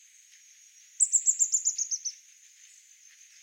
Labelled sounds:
Checker-throated Stipplethroat (Epinecrophylla fulviventris)
- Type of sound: song
- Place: El Oro: upper Buenaventura reserve, Ecuador
- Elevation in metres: 900
- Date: 2015-07-10 08:00